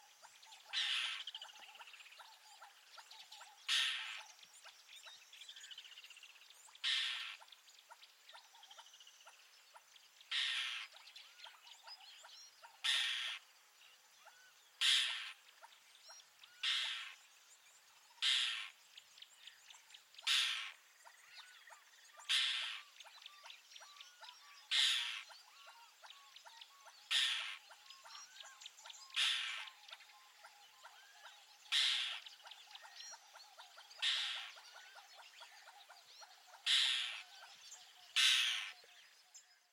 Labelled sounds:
Abyssinian Roller (Coracias abyssinicus)
- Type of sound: call